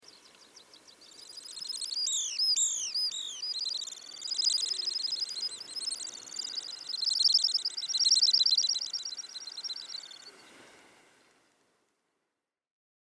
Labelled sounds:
Meadow Pipit (Anthus pratensis)
- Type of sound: song
- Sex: male
- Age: adult
- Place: Folldal kommune, Innlandet, Norway
- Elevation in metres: 1000
- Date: 2021-06-09 12:09